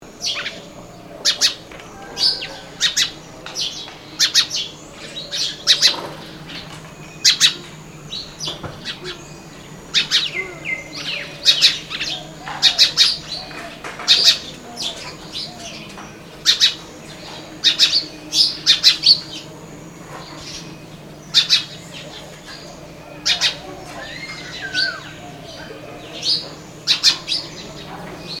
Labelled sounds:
House Sparrow (Passer domesticus)
- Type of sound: song
- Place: Kaziranga National Park, Assam, India
- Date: 2009-02-18